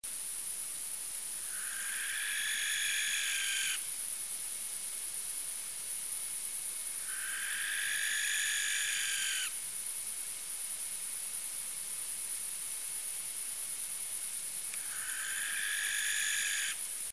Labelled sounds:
Western Barn Owl (Tyto alba)
- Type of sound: call, song
- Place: Stendal (near Havelberg), Sachsen-Anhalt, Germany
- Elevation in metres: 30
- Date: 2012-08-12 20:41